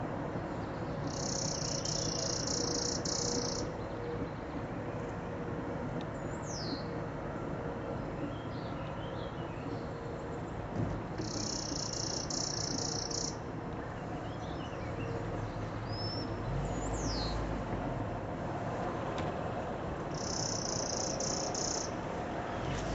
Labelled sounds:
Chipping Sparrow (Spizella passerina)
- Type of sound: aberrant, song
- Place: Lost Creek Township (near Terre Haute), Vigo County, Indiana, United States
- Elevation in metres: 170
- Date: 2020-05-12 08:00
- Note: Bird observed singing numerous times. Spontaneously singing when first heard. During a lull, the playback used was of Clay-colored Sparrow, not CHSP